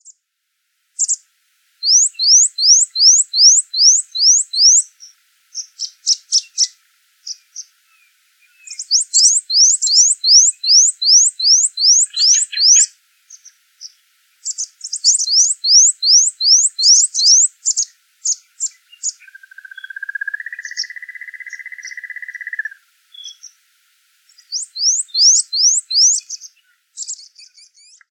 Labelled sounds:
Cape Penduline Tit (Anthoscopus minutus)
- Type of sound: call
- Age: adult
- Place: City of Matlosana (near Hartbeesfontein), Southern DC, North West, South Africa
- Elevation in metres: 1400
- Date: 2021-05-21 17:00